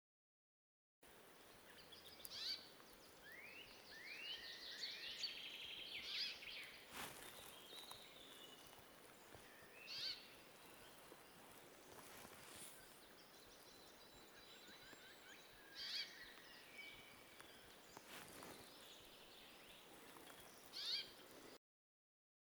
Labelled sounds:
Brambling (Fringilla montifringilla)
- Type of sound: call
- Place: Gmina Oborniki, obornicki, wielkopolskie, Poland
- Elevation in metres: 80
- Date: 2020-04-20 19:30